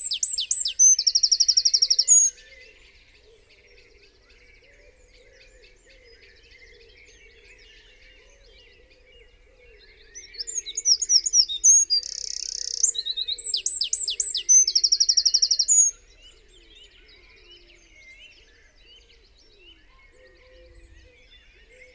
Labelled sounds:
Eurasian Wren (Troglodytes troglodytes)
- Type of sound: song